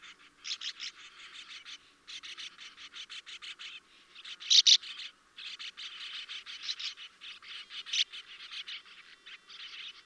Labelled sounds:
Sand Martin (Riparia riparia)
- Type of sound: call